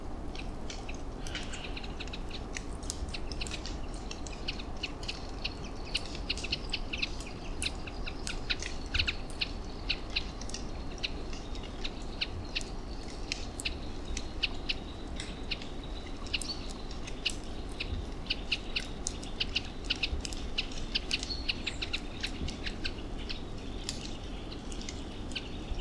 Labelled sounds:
Brambling (Fringilla montifringilla)
- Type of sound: call, flight call
- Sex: female, male
- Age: adult, juvenile
- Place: Arrondissement d'Alençon (near Tanville), Orne, Normandy, France
- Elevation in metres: 400
- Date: 2023-11-29 13:49
- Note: Approximatively 40 birds feeding in some trees along the path